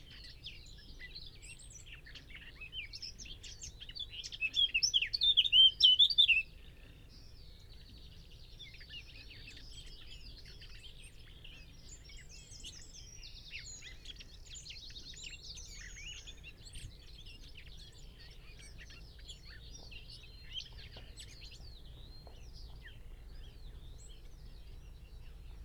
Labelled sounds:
Eurasian Blackcap (Sylvia atricapilla)